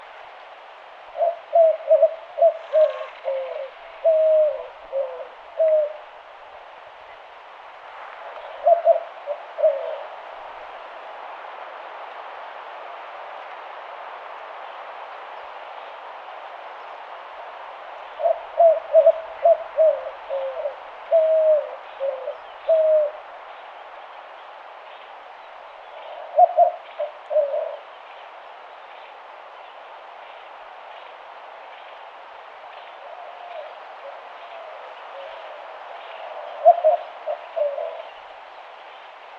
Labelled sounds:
White-winged Dove (Zenaida asiatica)
- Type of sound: song
- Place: Patagonia Lake State Park, AZ, United States
- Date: 2007-02-17 08:15
- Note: ID certainty 100%. (Archiv. tape 500 side A track 277 seq. A)